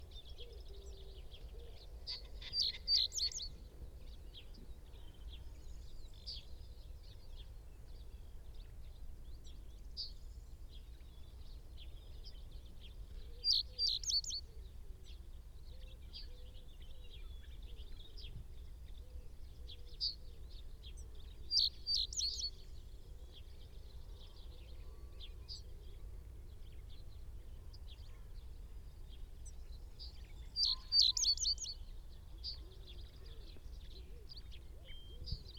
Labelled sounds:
Common Reed Bunting (Emberiza schoeniclus)
- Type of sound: song
- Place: Ryedale District (near West Heslerton), North Yorkshire, England, United Kingdom
- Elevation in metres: 170
- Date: 2017-03-29 07:45
- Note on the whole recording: Reed bunting song ... not filtered ... parabolic ... background noise